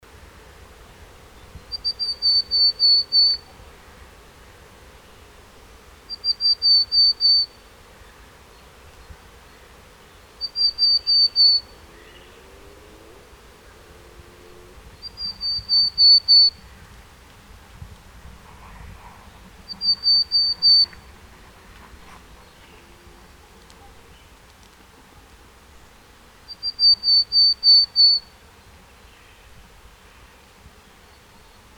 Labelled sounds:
Willow Tit (Poecile montanus)
- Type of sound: aggression
- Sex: male
- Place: Łomianki (near Łomianki Dolne), Warsaw West County, Masovian Voivodeship, Poland
- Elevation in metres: 80
- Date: 2013-04-11 15:00
- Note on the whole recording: Lonely male, in 1:39.000 in background Song Thrush mimicking ambulance siren